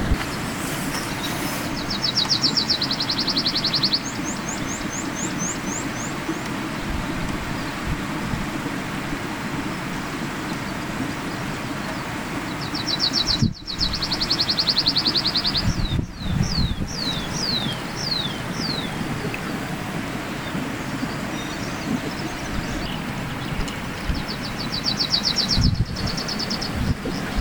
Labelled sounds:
Tree Pipit (Anthus trivialis)